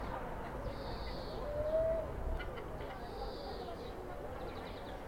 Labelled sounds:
European Greenfinch (Chloris chloris)
- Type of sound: call, song, subsong
- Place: Tarragonès (near Cambrils), Tarragona, Catalunya, Spain
- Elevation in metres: 30
- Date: 2020-06-14 19:00